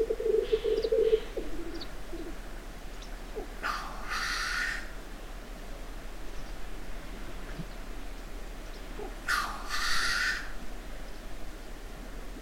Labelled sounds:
Black Grouse (Lyrurus tetrix)